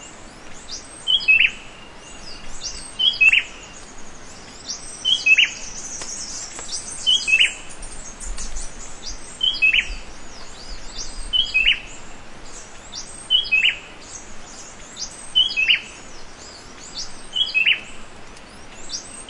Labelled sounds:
Grey-breasted Wood Wren (Henicorhina leucophrys)
- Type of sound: song